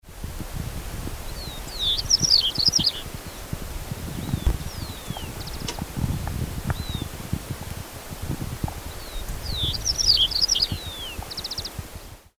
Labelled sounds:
Paramo Pipit (Anthus bogotensis)
- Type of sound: song
- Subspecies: bogotensis
- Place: Hacienda Antisana, Border of Pichincha & Napo provinces, Ecuador
- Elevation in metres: 3900
- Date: 2007-05-19